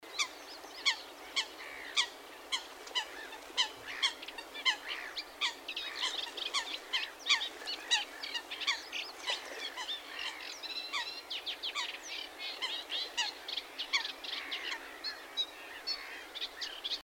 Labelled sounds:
Eurasian Coot (Fulica atra)
- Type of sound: call
- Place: Echinger Stausee, Lower Bavaria, Bavaria, Germany
- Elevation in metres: 400
- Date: 2017-05-03 10:00
- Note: Editing: High-pass filter, cutoff frequency 0.1kHz, some amplification. Equipment: Olympus WS-822 digital recorder with Audio-technica ATR 6550 shotgun